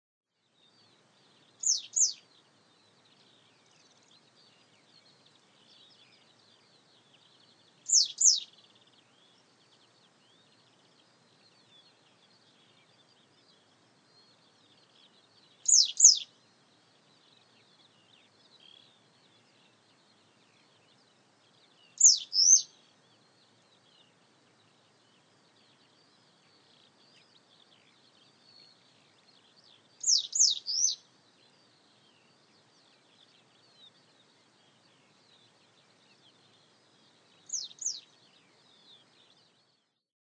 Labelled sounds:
Citrine Wagtail (Motacilla citreola)
- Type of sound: song
- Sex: male
- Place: Uppsala, Arike Fyris, Sweden
- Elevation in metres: 10
- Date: 2013-05-21 08:00
- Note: Same 2cy male, holding territory for about a week at this site, on XC135171 - XC135174